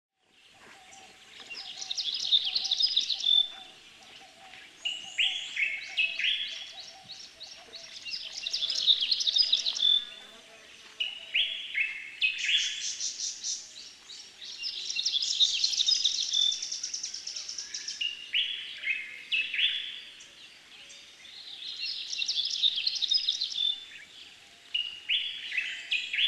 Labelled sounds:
Brown-rumped Bunting (Emberiza affinis)
- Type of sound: song
- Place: Kiang West, Lower River, Gambia
- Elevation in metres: 40
- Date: 2018-06-22 06:30